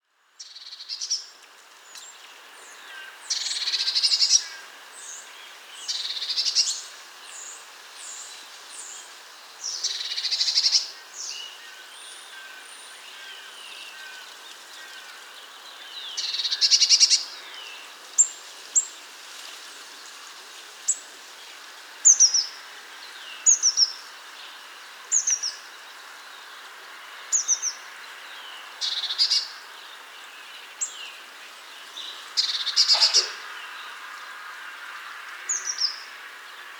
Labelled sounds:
Eurasian Blue Tit (Cyanistes caeruleus)
- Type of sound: alarm call
- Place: Great Britain (near Saint Mellons), Cardiff, Wales, United Kingdom
- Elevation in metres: 10
- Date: 2022-01-01 10:35